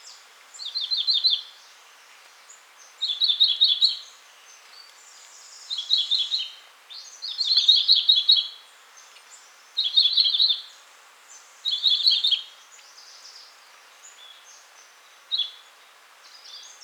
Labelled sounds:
Green Shrike-babbler (Pteruthius xanthochlorus)
- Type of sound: song